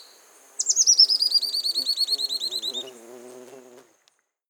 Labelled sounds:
Grey Elaenia (Myiopagis caniceps)
- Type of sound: song
- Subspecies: cinerea
- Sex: male
- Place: Reserva Natural La Isla Escondida, Orito, Putumayo, Colombia
- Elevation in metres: 850
- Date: 2020-12-01 17:00